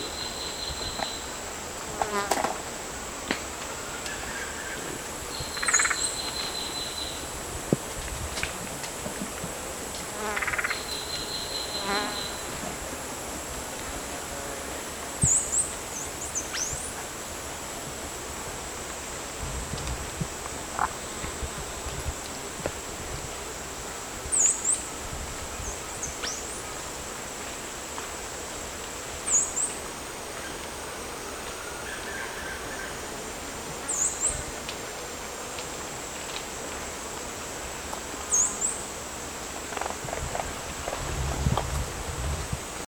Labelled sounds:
Yellow-shouldered Grosbeak (Parkerthraustes humeralis)